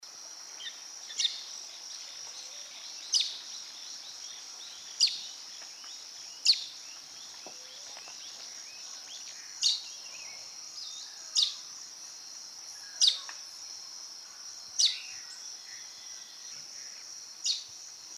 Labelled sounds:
Social Flycatcher (Myiozetetes similis)
- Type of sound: call, calls
- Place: Rio Chandless, Parque Estadual Chandless, Manoel Urbano, Acre, Brazil
- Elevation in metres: 190
- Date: 2008-02-19 6:45